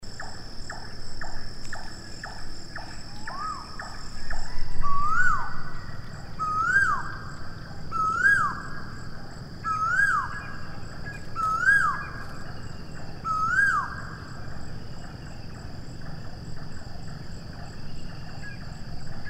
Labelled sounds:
Asian Koel (Eudynamys scolopaceus)
- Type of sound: song
- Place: Ko Phra Thong Island Nature Resort, Thailand
- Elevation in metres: 10
- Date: 2016-02-18 06:18
- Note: Crescendo of whistly notes from unseen bird along forested roadside into the resort grounds